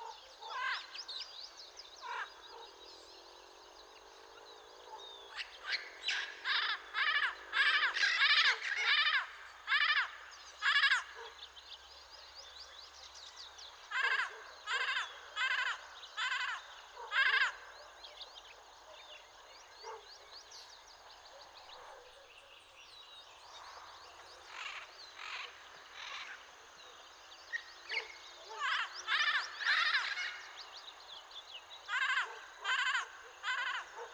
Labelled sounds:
Yellow-headed Amazon (Amazona oratrix)